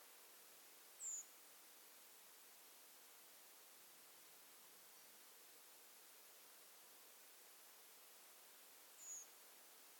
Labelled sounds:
Redwing (Turdus iliacus)
- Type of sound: nocturnal flight call
- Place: Pinneberg (near Helgoland), Schleswig-Holstein, Germany
- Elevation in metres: 0
- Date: 2022-10-30 22:37